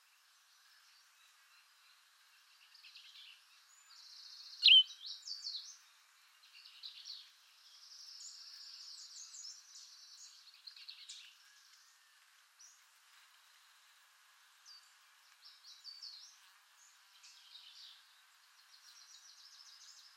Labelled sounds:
Plumbeous Vireo (Vireo plumbeus)
- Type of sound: song